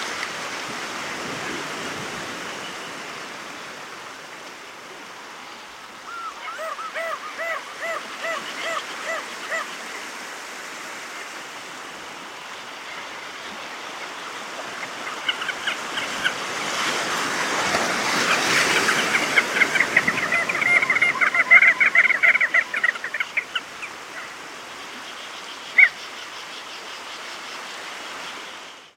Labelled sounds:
Crested Auklet (Aethia cristatella)
- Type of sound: call